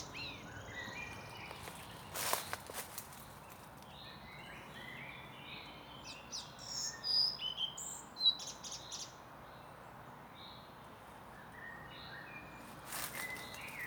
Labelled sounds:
Collared Flycatcher (Ficedula albicollis)
- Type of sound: song